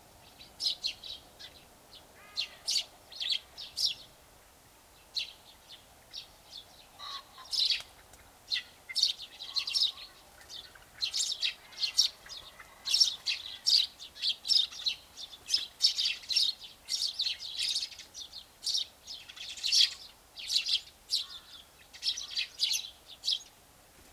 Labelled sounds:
Eurasian Tree Sparrow (Passer montanus)
- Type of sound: call